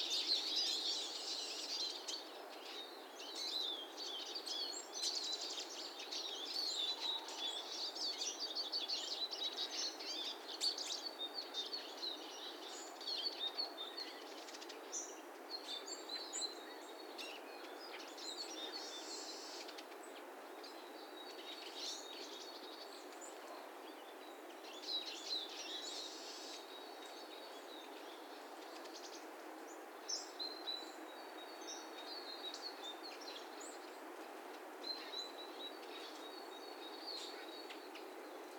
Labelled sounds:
Eurasian Siskin (Spinus spinus)